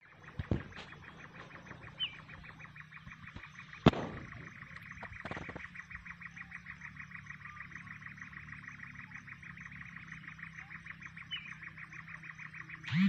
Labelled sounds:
Slender-tailed Nightjar (Caprimulgus clarus)
- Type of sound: song
- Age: adult
- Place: kwakilusu, oloitoktok, Kenya
- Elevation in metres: 1400
- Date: 2021-03-22 18:57
- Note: on a tree on top of the Nightjar hill